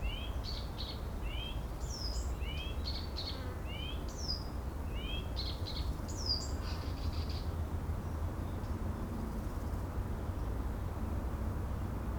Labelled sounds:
Blyth's Reed Warbler (Acrocephalus dumetorum)
- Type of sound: song